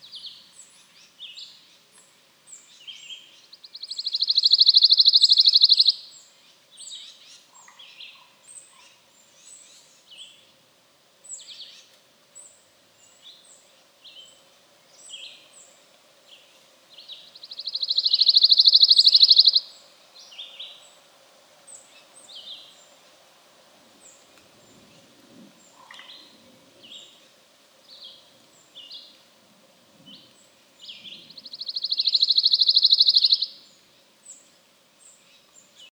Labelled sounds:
Pine Warbler (Setophaga pinus)
- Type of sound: song